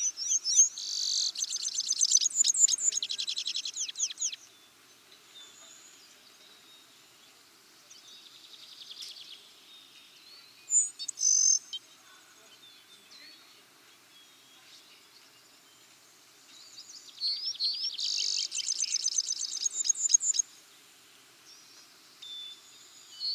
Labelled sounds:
Corsican Finch (Carduelis corsicana)
- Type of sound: song